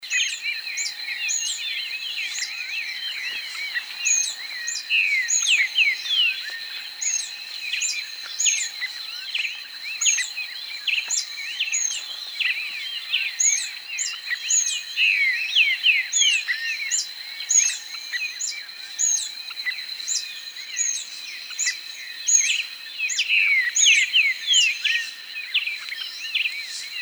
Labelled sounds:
Scale-throated Hermit (Phaethornis eurynome)
- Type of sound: song
- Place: Reserva Biológica A. Ruschi, ES, Brazil
- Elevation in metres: 850
- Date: 1998-10-27 06:00